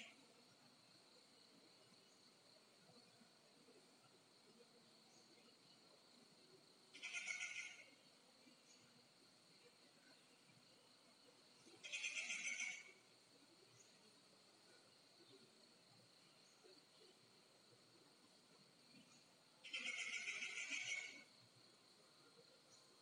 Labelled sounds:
Rufous Treepie (Dendrocitta vagabunda)
- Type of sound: song